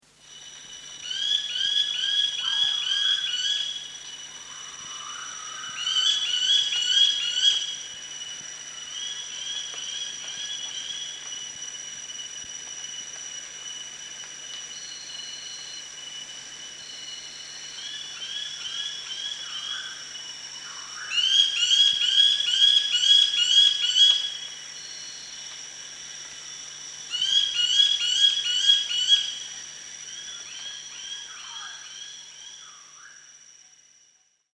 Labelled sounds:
Rufous Woodpecker (Micropternus brachyurus)
- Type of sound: song
- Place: Danum Valley, Sabah, Borneo, Malaysia
- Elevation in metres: 240